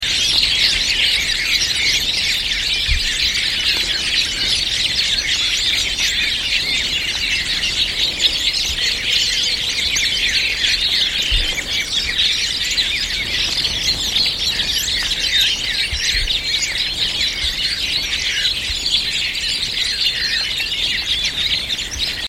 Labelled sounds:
Red Crossbill (Loxia curvirostra)
- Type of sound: call, flock about 60 birds
- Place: Gmina Krynki (near Krynki), Sokółka County, Podlaskie Voivodeship, Poland
- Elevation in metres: 170
- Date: 2014-01-18 13:00